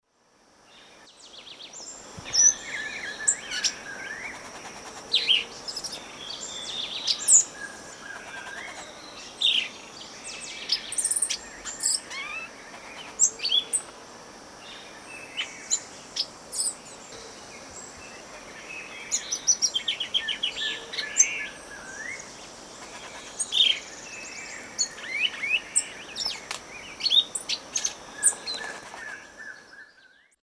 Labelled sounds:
Thick-billed Euphonia (Euphonia laniirostris)
- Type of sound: song
- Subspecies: hypoxantha
- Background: Tropical Parula (Setophaga pitiayumi), House Wren (Troglodytes aedon)
- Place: Loja: Reserva Jorupe ca. 4 km E Macará, Ecuador
- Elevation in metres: 600
- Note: Moore et al. 2013: Bird Sounds of Ecuador DVD With imitations of Ecuadorian Thrush and others. Edited